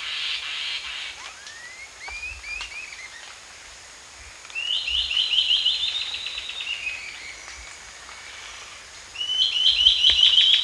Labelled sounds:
Rufous-throated Antbird (Gymnopithys rufigula)
- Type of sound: song
- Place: Guyana Trail, Bolivar, Venezuela
- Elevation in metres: 200